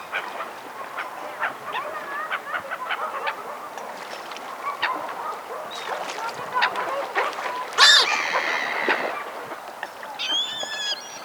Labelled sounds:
Ring-billed Gull (Larus delawarensis)